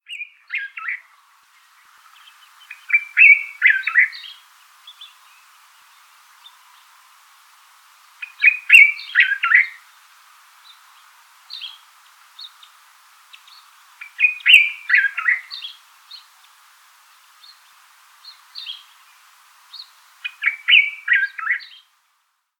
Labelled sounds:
African Red-eyed Bulbul (Pycnonotus nigricans)
- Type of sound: call
- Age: adult
- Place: City of Matlosana (near Klerksdorp), Southern DC, North West, South Africa
- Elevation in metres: 1300
- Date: 2020-05-23 07:00
- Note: alling early morning in suburban garden